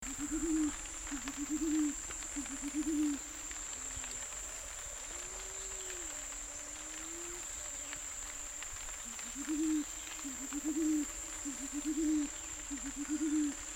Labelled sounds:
Zoe's Imperial Pigeon (Ducula zoeae)
- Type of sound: song
- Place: Kali Muyu river, Boven Digoel, Papua, Indonesia
- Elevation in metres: 50
- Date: 2012-10-09 07:30